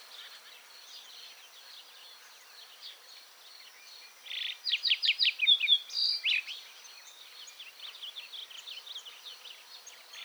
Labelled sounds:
Lark Sparrow (Chondestes grammacus)
- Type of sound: song